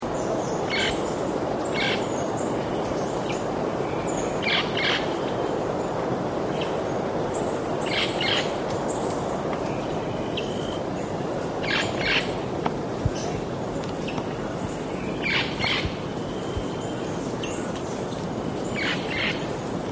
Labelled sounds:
Red-billed Parrot (Pionus sordidus)
- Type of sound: flight call
- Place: Miguelito, Cochabamba 1400 -, Bolivia
- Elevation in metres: 1600
- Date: 1992-09-09